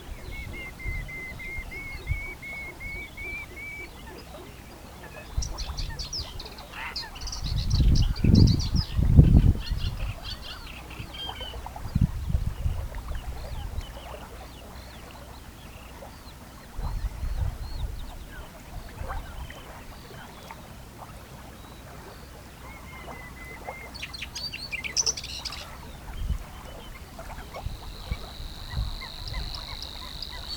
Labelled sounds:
Moustached Warbler (Acrocephalus melanopogon)
- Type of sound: song